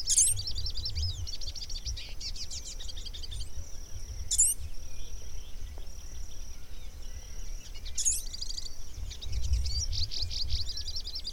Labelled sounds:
Hooded Siskin (Spinus magellanicus)
- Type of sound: song